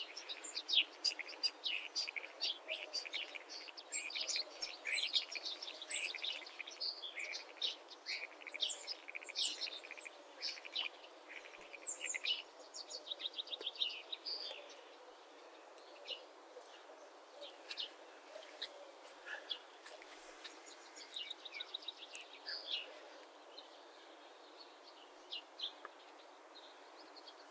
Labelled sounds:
Common Starling (Sturnus vulgaris)
- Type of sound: song